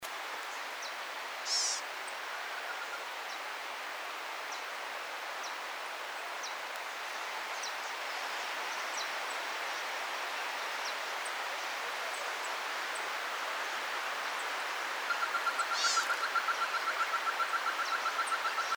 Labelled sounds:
Tropical Gnatcatcher (Polioptila plumbea)
- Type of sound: call
- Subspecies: maior
- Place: Huancabamba, Huancabamba, Piura, Peru
- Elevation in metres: 2100
- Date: 2014-06-13 17:30
- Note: Two vocalizations (in response to pygmy-owl recording) from a male bird in trees in semi-arid intermontane valley vegetation. The bird was exaggeratedly flagging tail to and fro as it searched agitatedly for the source of the owl tape (which is audible on the cut)